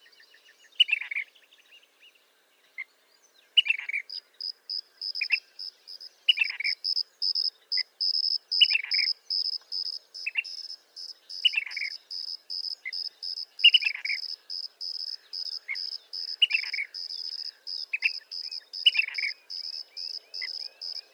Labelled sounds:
Ash-throated Flycatcher (Myiarchus cinerascens)
- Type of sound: dawn song